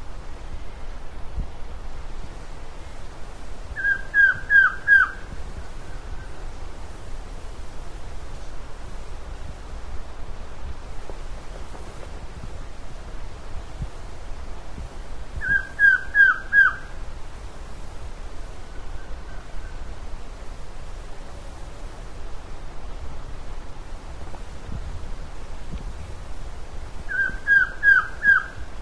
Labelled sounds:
Masked Trogon (Trogon personatus)
- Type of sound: Song